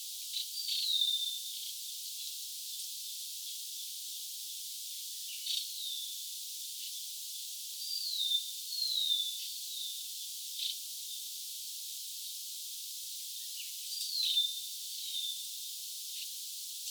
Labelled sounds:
Spot-throat (Modulatrix stictigula)
- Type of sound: call